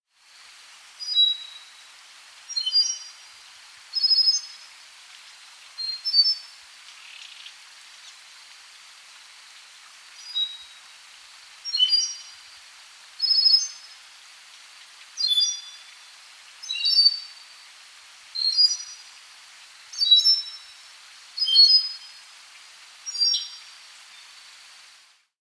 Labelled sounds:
Andean Solitaire (Myadestes ralloides)
- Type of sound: song
- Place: Abra Patricia road, San Martín, Peru
- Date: 2007-12-29 10:30
- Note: ID certainty 100%. (Archiv. tape 523 side A track 121 seq. A)